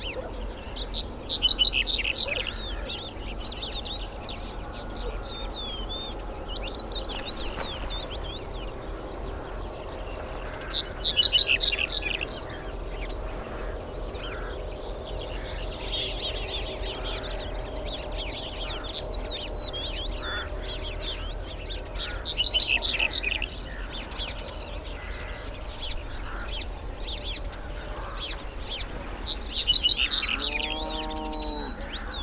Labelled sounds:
House Sparrow (Passer domesticus)
- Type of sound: call